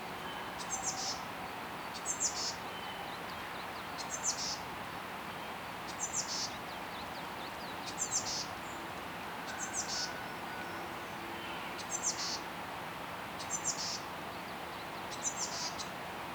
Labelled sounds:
Eurasian Blue Tit (Cyanistes caeruleus)
- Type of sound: call
- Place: Gemeinde Schlins (near Schlins), Feldkirch, Vorarlberg, Austria
- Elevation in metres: 550
- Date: 2021-02-22 17:05